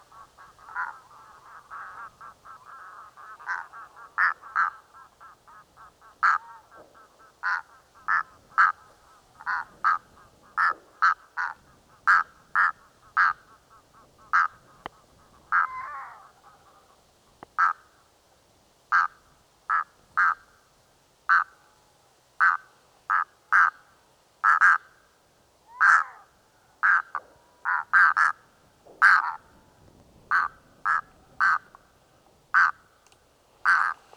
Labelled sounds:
Red-throated Loon (Gavia stellata)
- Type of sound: alarm call, begging call, call, flight call
- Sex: female, male
- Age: juvenile
- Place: Stokkseyri, Southern Region, Iceland
- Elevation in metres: 0
- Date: 2018-08-16 20:00